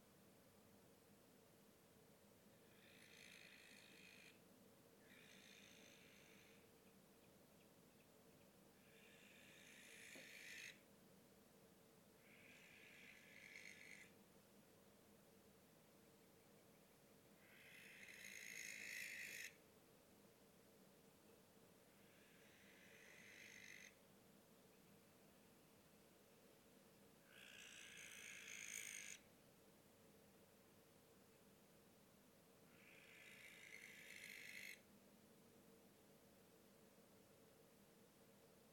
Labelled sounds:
Western Barn Owl (Tyto alba)
- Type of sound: song